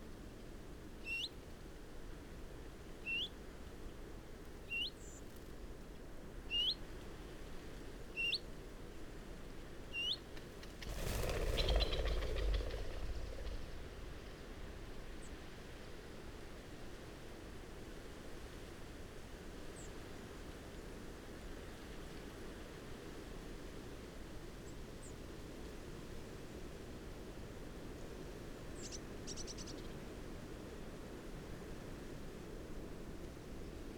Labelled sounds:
Willow Warbler (Phylloscopus trochilus)
- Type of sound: call